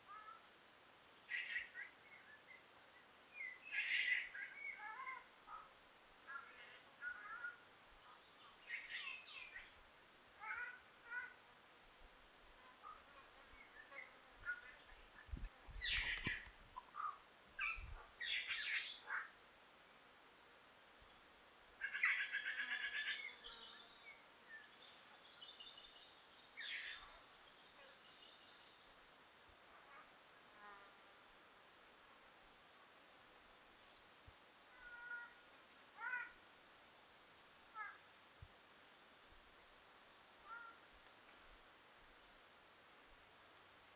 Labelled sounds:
Greater Racket-tailed Drongo (Dicrurus paradiseus)
- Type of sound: song